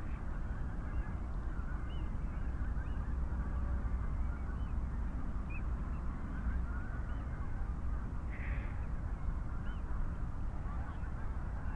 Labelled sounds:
Pink-footed Goose (Anser brachyrhynchus)